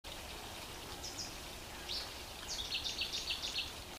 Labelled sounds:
Cetti's Warbler (Cettia cetti)
- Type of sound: song
- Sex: male
- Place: arroyo algarbe, hinojos, huelva, andalucía, Spain
- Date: 2015-12-10